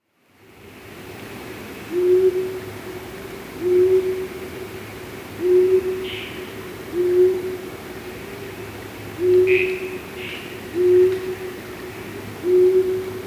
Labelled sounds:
Brush Bronzewing (Phaps elegans)
- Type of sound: song
- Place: Burralow Creek Campground, Blue Mountains, Australia
- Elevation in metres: 320
- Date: 2017-10-15 18:30